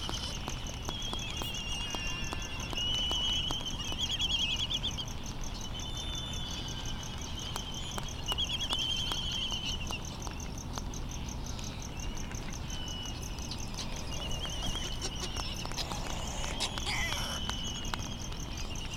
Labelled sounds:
Laysan Albatross (Phoebastria immutabilis)